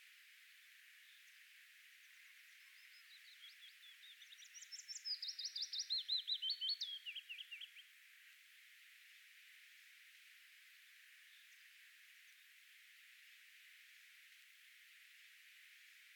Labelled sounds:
Willow Warbler (Phylloscopus trochilus)
- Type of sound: song